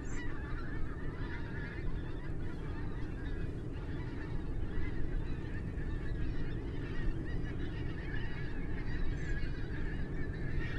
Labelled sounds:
Pink-footed Goose (Anser brachyrhynchus)